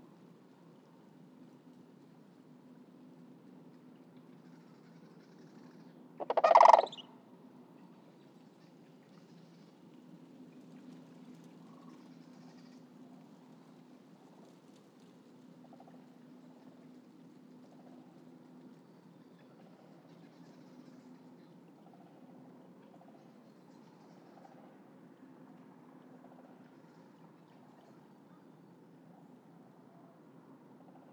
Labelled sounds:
Sandhill Crane (Antigone canadensis)
- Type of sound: call